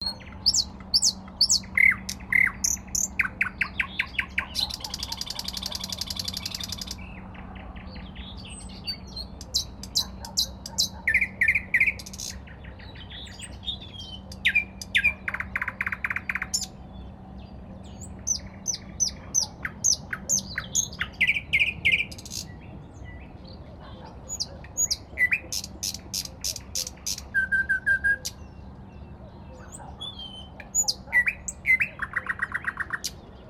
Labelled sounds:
Thrush Nightingale (Luscinia luscinia)
- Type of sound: song
- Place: Mykolaiv, Mykolaivs'kyi district, Lviv Oblast, Ukraine
- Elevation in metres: 280
- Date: 2023-05-09 05:30